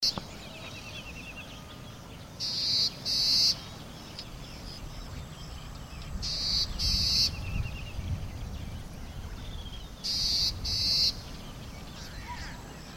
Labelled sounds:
Winding Cisticola (Cisticola marginatus)
- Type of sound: alarm call
- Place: Lake Victoria Serena Resort, Kyadondo, Mpigi, Central Region, Uganda
- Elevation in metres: 1200
- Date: 2012-12-18 18:30